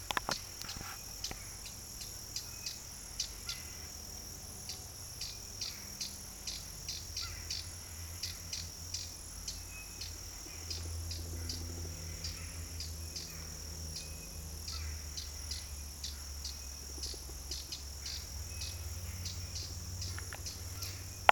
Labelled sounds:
Sunda Bush Warbler (Horornis vulcanius)
- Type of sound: call
- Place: Crocker NP Headquarters, nr. Keningau, Sabah, Malaysia
- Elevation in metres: 2000
- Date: 2017-04-10 16:30